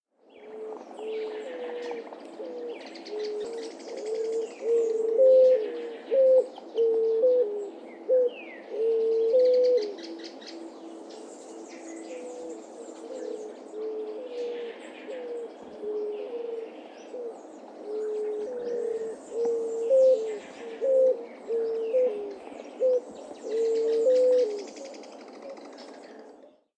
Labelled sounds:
West Peruvian Dove (Zenaida meloda)